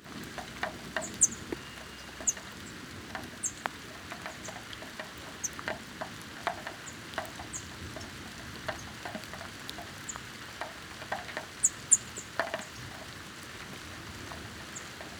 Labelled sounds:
Saffron-crowned Tanager (Tangara xanthocephala)
- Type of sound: call
- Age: adult
- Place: Mirador BPAM, San Martín, Peru
- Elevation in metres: 1900
- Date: 2022-11-14 11:00